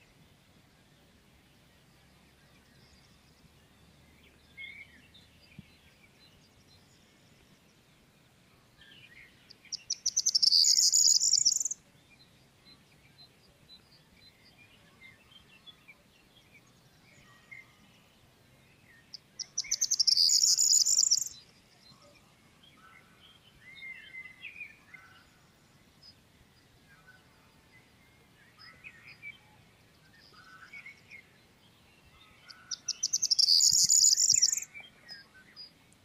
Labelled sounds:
Corn Bunting (Emberiza calandra)
- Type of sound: song